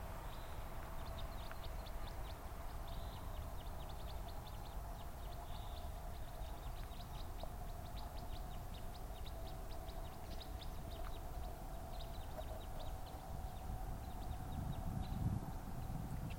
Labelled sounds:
Red Crossbill (Loxia curvirostra)
- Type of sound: flight call
- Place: West Yellowstone, Gallatin County, Montana, United States
- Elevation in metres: 2000
- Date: 2015-03-11 09:30
- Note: Red Crossbill flight call types 2, 4, and 5 recorded in downtown West Yellowstone, MT. Working the pines in a residential neighborhood